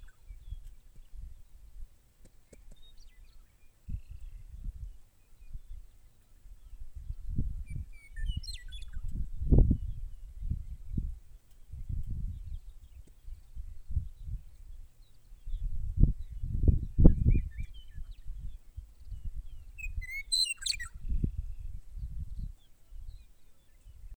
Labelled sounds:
Western Meadowlark (Sturnella neglecta)
- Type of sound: song